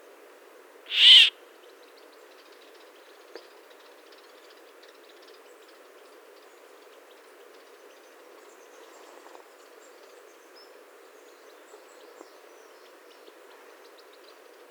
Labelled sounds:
Bay-vented Cotinga (Doliornis sclateri)
- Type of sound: song